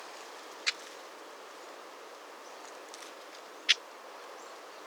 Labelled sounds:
Eurasian Reed Warbler (Acrocephalus scirpaceus)
- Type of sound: "trrt", call
- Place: Île-de-Sein, Finistère, Bretagne, France
- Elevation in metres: 0
- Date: 2020-09-06 08:00